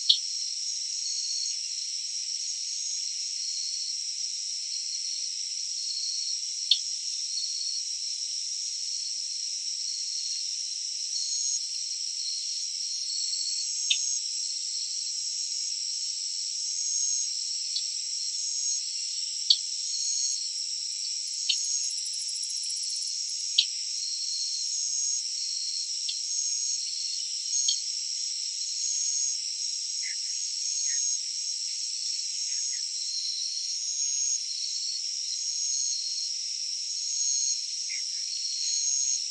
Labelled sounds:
Black-tailed Crake (Zapornia bicolor)
- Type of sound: call